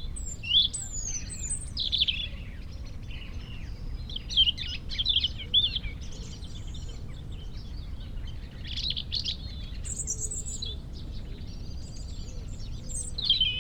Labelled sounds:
European Robin (Erithacus rubecula)
- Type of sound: song